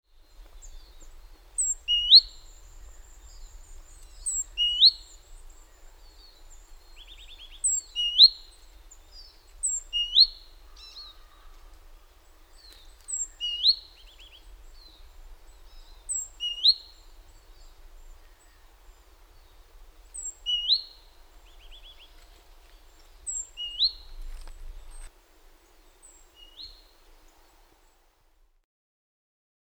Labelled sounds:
Great Tit (Parus major)
- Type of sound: call
- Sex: male
- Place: Gmina Lipowiec Kościelny, mławski, mazowieckie, Poland
- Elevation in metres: 160
- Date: 2017-03-11 07:30